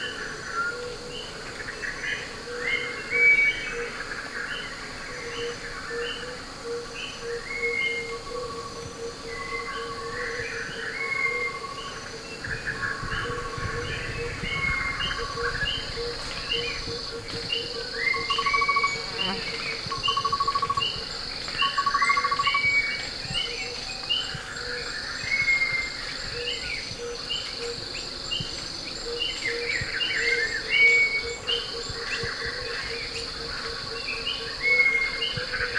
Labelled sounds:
Tanzanian Illadopsis (Illadopsis distans)